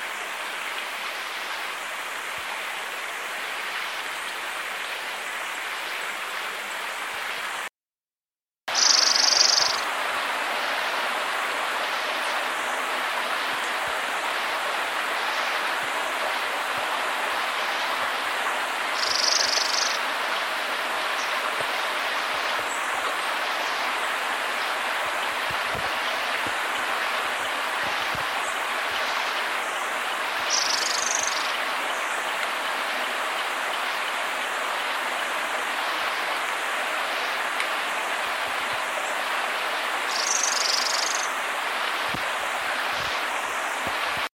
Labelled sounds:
White-sided Flowerpiercer (Diglossa albilatera)
- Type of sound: trill